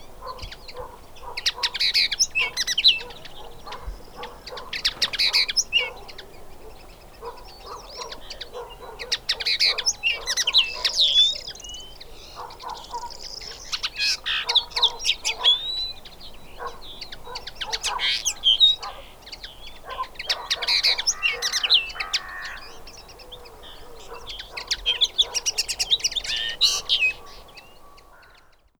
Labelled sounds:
Common Linnet (Linaria cannabina)